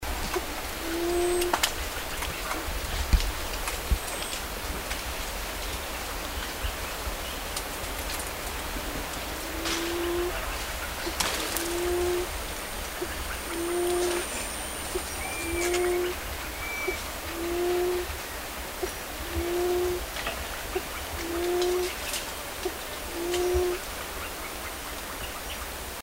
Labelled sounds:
Common Emerald Dove (Chalcophaps indica)
- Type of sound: song
- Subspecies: indica
- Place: Bo Nok bird blind, Phetchaburi, Thailand
- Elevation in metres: 150
- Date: 2012-01-23
- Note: Came in to this water hole then flew up into the canopy where it sang